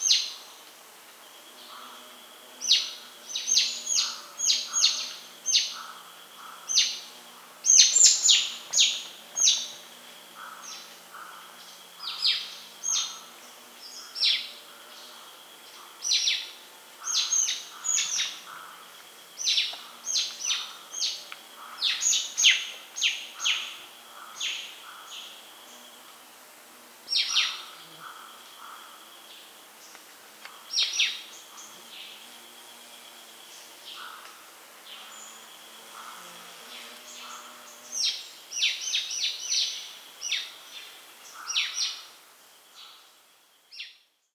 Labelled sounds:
Mountain Bulbul (Ixos mcclellandii)
- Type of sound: call